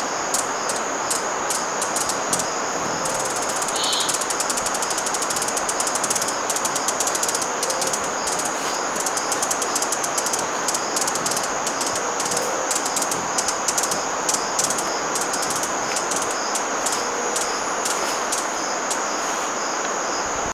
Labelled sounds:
Blue-fronted Lancebill (Doryfera johannae)
- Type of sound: call